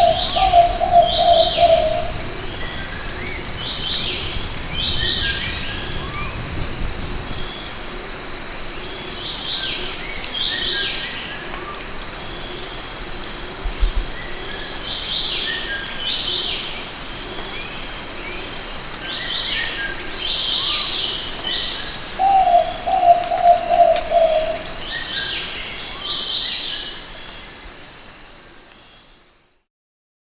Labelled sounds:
Whiskered Pitta (Erythropitta kochi)
- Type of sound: song